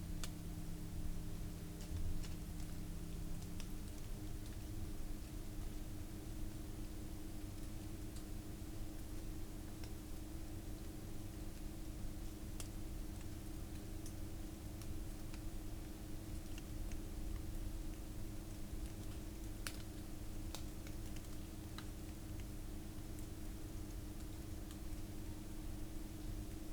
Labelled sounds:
Tawny Owl (Strix aluco)
- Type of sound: call